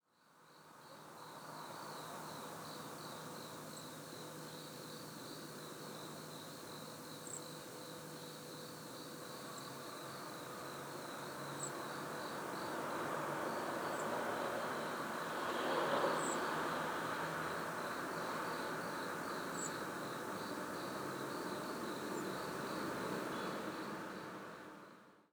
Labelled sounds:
Pale Thrush (Turdus pallidus)
- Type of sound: call, nocturnal flight call
- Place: Tianlin Community, Shanghai, China
- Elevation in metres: 10
- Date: 2022-11-01 04:45